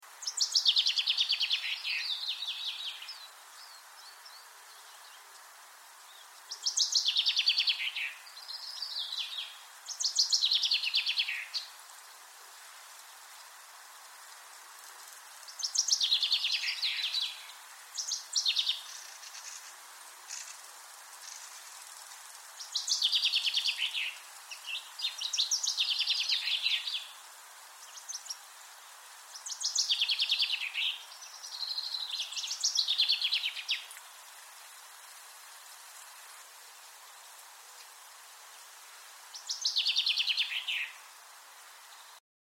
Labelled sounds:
Common Chaffinch (Fringilla coelebs)
- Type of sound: song
- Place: Heiligenberg (Heidelberg), Karlsruhe, Baden-Württemberg, Germany
- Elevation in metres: 440
- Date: 2019-02-15 10:15
- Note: Turdus viscivorus_alarm-call